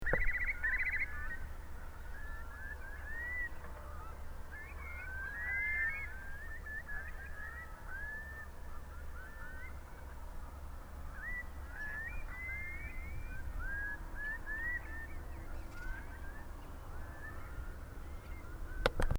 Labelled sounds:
Eurasian Curlew (Numenius arquata)
- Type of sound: call
- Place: Shetland Islands, Scotland, United Kingdom
- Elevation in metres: 0
- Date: 2019-10-14 07:30